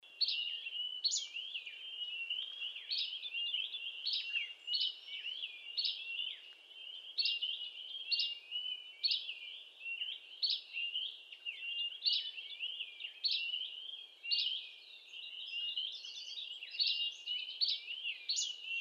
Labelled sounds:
Buff-breasted Flycatcher (Empidonax fulvifrons)
- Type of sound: dawn song
- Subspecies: pygmaeus
- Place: Mesa El Campanero, Yécora, Sonora, Mexico
- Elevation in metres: 2100
- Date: 2018-05-17 05:06
- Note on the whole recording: another bird arrived and interacted at around 3:10